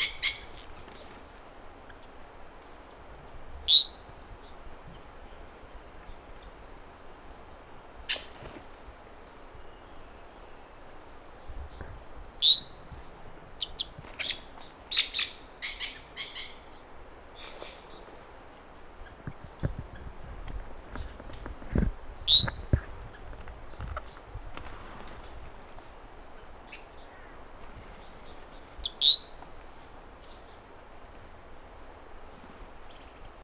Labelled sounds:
Yellow-olive Flatbill (Tolmomyias sulphurescens)
- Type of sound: call